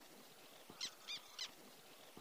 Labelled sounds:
Black Tern (Chlidonias niger)
- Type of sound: flight call
- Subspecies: niger
- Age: adult
- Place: Lexmond, Vijfheerenlanden, Zuid-Holland, Netherlands
- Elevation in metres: 0
- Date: 2020-04-27 09:45